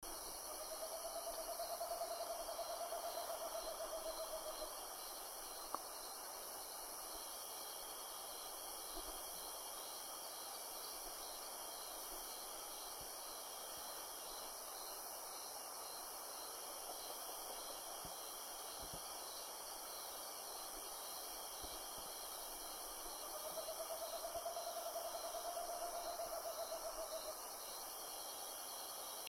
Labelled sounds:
Long-tufted Screech Owl (Megascops sanctaecatarinae)
- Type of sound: song
- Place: Barra do Monte Alegre, Chapecó, Santa Catarina, Brazil
- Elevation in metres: 395
- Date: 2010-01-29